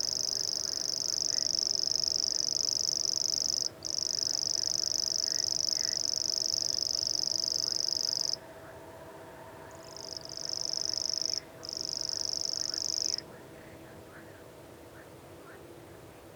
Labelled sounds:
Common Grasshopper Warbler (Locustella naevia)
- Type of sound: song